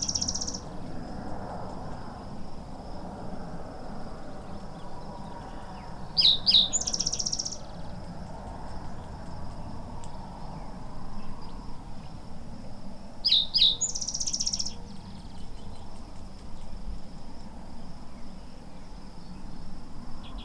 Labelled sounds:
Spotted Towhee (Pipilo maculatus)
- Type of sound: song